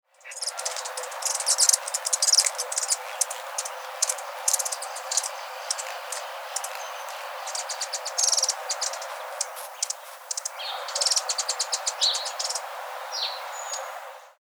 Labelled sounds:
Oasis Hummingbird (Rhodopis vesper)
- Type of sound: call, duet, song
- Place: Cerro Lo Aguirre (near Pudahuel), Santiago, Región Metropolitana, Chile
- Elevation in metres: 1000
- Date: 2022-04-22 08:30